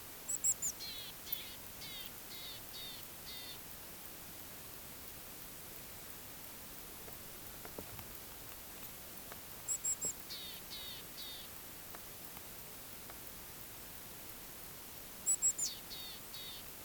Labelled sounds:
Willow Tit (Poecile montanus)
- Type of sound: call
- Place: Chapelle-des-Bois, Doubs, Bourgogne-Franche-Comté, France
- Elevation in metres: 1200
- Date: 2020-12-31 08:00